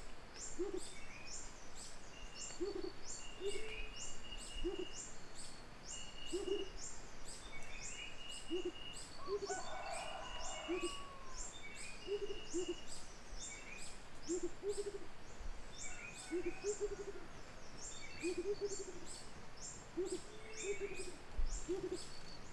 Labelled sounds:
Rufous Motmot (Baryphthengus martii)
- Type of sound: song